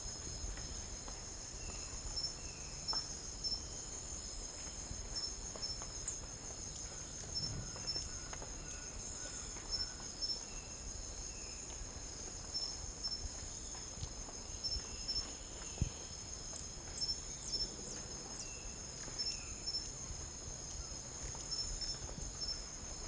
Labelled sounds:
Purple-chested Hummingbird (Polyerata rosenbergi)
- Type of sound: song